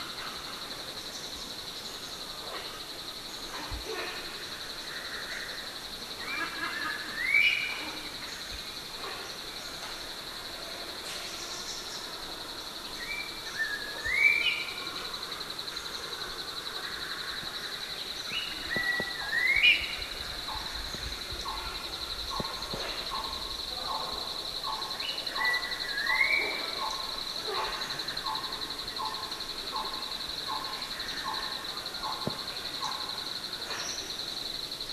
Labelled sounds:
Tanzanian Illadopsis (Illadopsis distans)